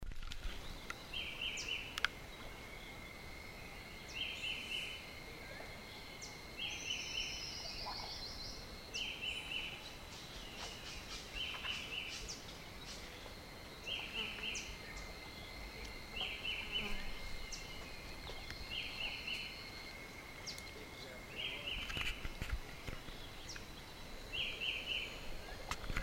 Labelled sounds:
Green Shrike-Vireo (Vireolanius pulchellus)
- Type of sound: song
- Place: Parque Nacional Patuca, Las Marías Abajo forest patch, Olancho, Honduras
- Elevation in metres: 320
- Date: 2014-04-19 07:00